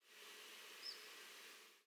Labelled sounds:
Eurasian Coot (Fulica atra)
- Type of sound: nocturnal flight call
- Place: Bardanac (near Pessac), Gironde, Nouvelle-Aquitaine, France
- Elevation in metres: 30
- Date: 2021-09-22 03:55
- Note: Nocmig recording. Any ideas?